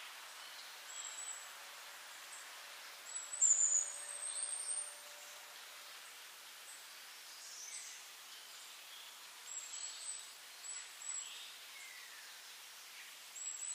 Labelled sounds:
Common Firecrest (Regulus ignicapilla)